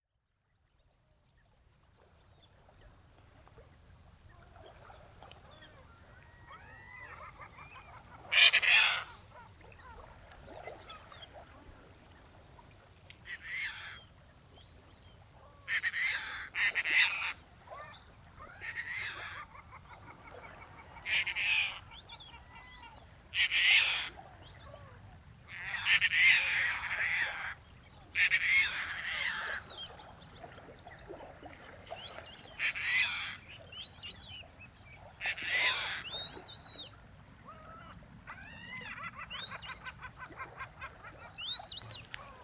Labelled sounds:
Caspian Tern (Hydroprogne caspia)
- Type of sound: begging call, call
- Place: Vorpommern-Greifswald (near Neuenkirchen), Mecklenburg-Vorpommern, Germany
- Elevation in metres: 0
- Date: 2023-09-11 10:30